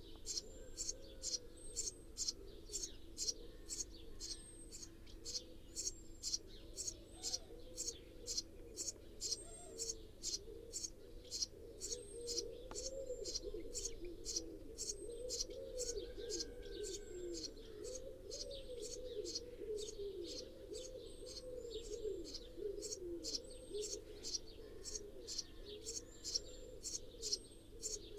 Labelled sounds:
Eurasian Tree Sparrow (Passer montanus)